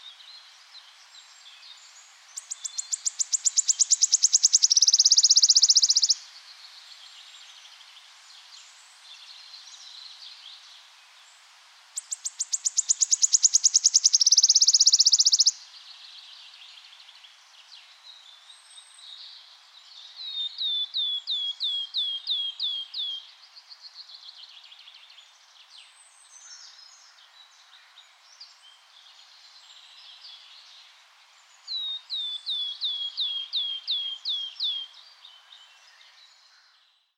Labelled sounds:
Wood Warbler (Phylloscopus sibilatrix)
- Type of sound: song